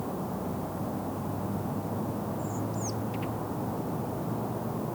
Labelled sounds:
Common Blackbird (Turdus merula)
- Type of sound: aberrant, nocturnal flight call
- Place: Ida Gerhard, Netherlands
- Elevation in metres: 10
- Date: 2022-10-20 05:26